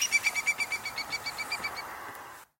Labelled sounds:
Eurasian Whimbrel (Numenius phaeopus)
- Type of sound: call
- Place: Sapal do Coura, Caminha, Viana do Castelo, Portugal
- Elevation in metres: 0
- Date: 2022-10-02 09:17